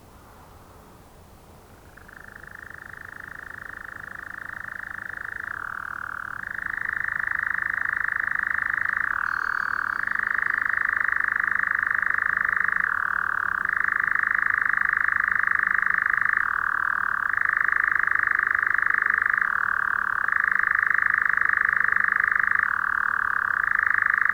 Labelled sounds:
European Nightjar (Caprimulgus europaeus)
- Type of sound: song, wing-beats
- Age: adult
- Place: Cookworthy Forest, Devon, England, United Kingdom
- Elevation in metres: 180
- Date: 2019-07-03 21:56
- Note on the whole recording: Churring from a singing Nightjar for a constant five minutes. Listen carefully at the end of the recording and you can hear the wing beats of the bird flying off from its perch at the top of a tree. The habitat here is conifer plantation at the boundary of mature trees and a rough area that had previously been cleared. Recorded on a beautiful, clear and warm evening with an Olympus LS-12 and Sennheiser ME66 on a tripod. Some editing of EQ around 450 Hz to reduce the sound from farm machinery and also some reduction of barking dogs below 800 Hz. I also made two other recordings of Nightjars this evening: